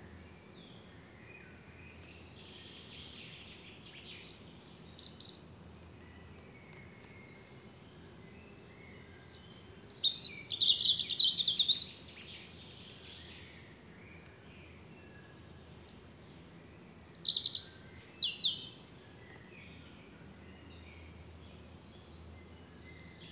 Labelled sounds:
European Robin (Erithacus rubecula)
- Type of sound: song